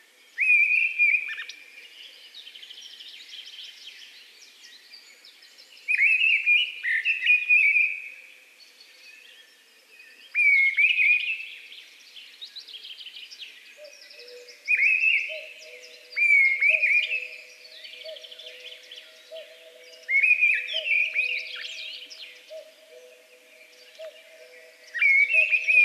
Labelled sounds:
Mistle Thrush (Turdus viscivorus)
- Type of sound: song